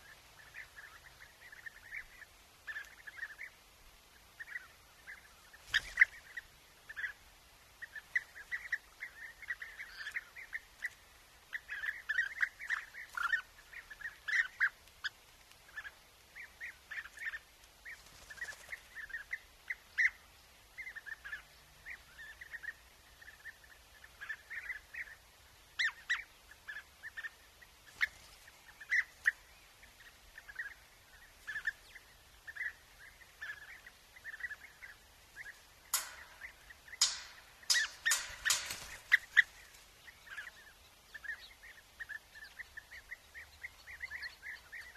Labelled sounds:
European Bee-eater (Merops apiaster)